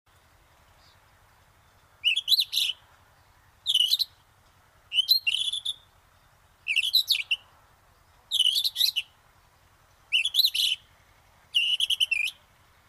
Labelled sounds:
Rufous-tailed Scrub Robin (Cercotrichas galactotes)
- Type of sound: song
- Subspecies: galactotes
- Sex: male
- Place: bollullos par del condado, huelva, andalucía, Spain
- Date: 2016-07-03
- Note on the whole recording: Parte 4 de 20. Sesión de canto 4 de un macho residente posado en un nogal. El hábitat consiste en una zona de olivos y viñas en secano